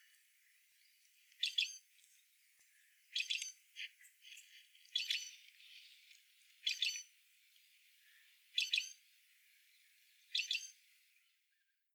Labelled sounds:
Great Grey Shrike (Lanius excubitor)
- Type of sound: call